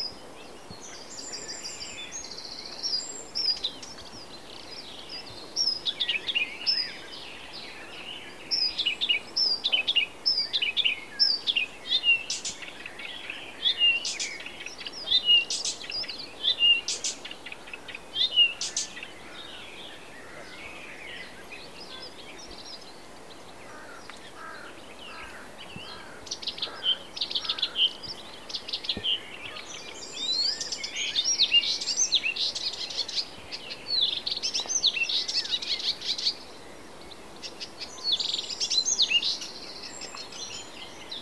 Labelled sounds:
Blyth's Reed Warbler (Acrocephalus dumetorum)